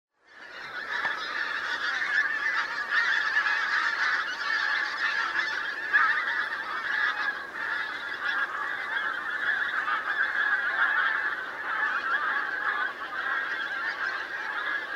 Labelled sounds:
Pink-footed Goose (Anser brachyrhynchus)
- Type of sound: flight call
- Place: De Haan, West-Vlaanderen, Vlaanderen, Belgium
- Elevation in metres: 0
- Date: 2020-11-11 9:30
- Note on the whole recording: Calls of several large groups which had just taken off from a field. Probably also a few Greater White-fronted and Greylag Geese mixed in